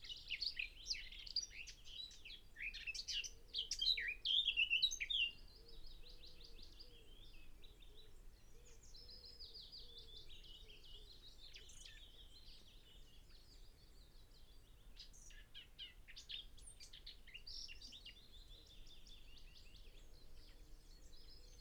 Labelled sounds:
Eurasian Blackcap (Sylvia atricapilla)
- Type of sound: song